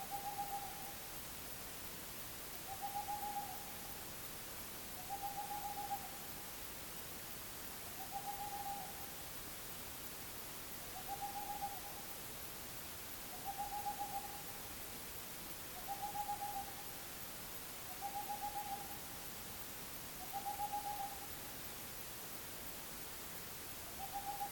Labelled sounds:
Boreal Owl (Aegolius funereus)